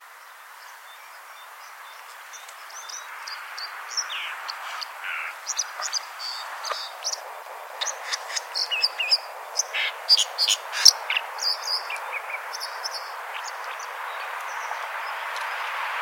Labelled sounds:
White-throated Dipper (Cinclus cinclus)
- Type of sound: flight call, song
- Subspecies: cinclus
- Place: Kvaløysletta, Tromsø, Troms, Norway
- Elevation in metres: 0
- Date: 2018-04-02 18:00
- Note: Zoom F4 Sennheiser ME62 in parabola